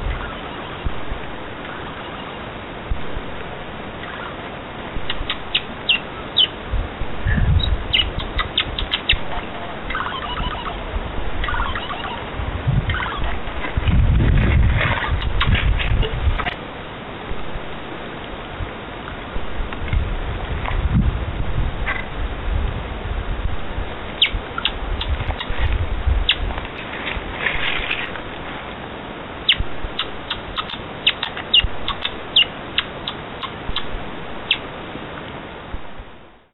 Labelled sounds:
Buffy Hummingbird (Leucippus fallax)
- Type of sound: song